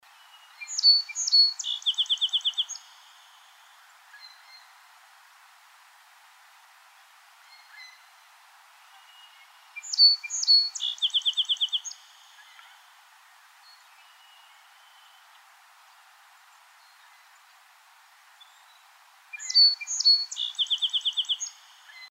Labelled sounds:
Song Sparrow (Melospiza melodia)
- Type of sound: song
- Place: Robert H. Long Park, Oakland County, Michigan, United States
- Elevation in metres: 280
- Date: 2016-03-18 09:00